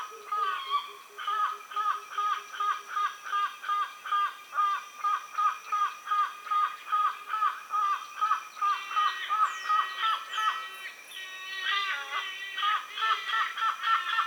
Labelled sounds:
Yellow-casqued Hornbill (Ceratogymna elata)